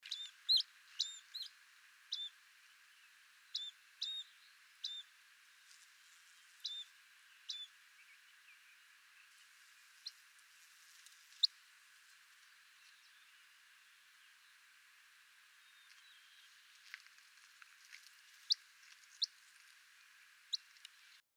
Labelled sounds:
American Dusky Flycatcher (Empidonax oberholseri)
- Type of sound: call
- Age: adult
- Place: Lamoille Canyon, Ruby Mountains, Nevada, United States
- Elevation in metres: 2700
- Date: 2018-06-10 18:06
- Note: dee-hic (peer-pip of Pieplow) and whit calls; no annotation; data evident from another recording